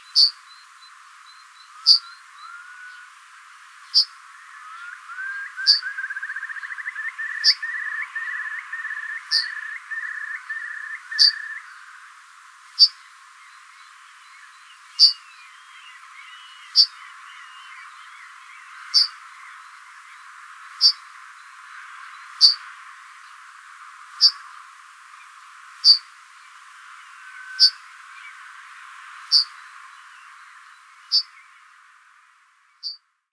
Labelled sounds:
Yellowhammer (Emberiza citrinella)
- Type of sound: call